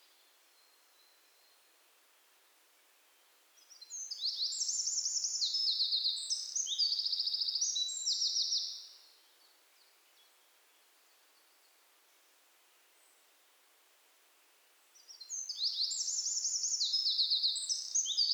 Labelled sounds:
Eurasian Wren (Troglodytes troglodytes)
- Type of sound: song